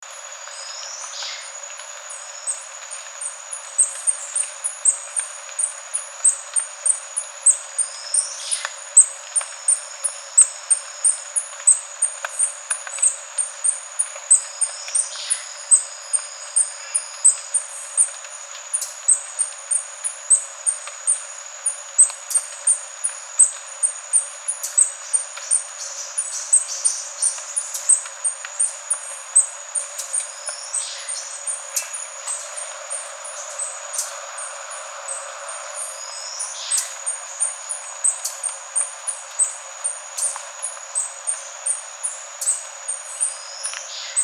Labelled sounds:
Tooth-billed Hummingbird (Androdon aequatorialis)
- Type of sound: song
- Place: Lower Valle de Anchicaya, off Valle del Cauca, Colombia
- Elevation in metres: 600
- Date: 2017-09-17 07:28
- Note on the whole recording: Bird inside a bush, motionless almost, just 3m above forest floor with steep slopes